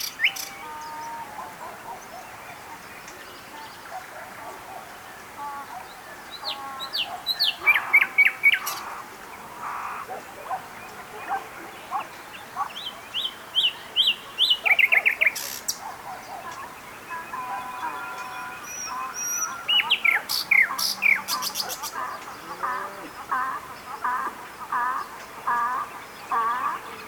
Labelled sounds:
Common Nightingale (Luscinia megarhynchos)